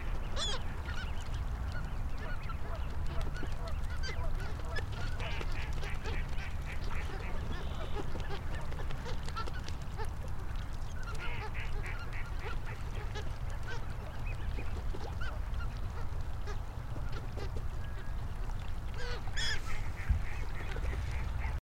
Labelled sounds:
Short-billed Gull (Larus brachyrhynchus)
- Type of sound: call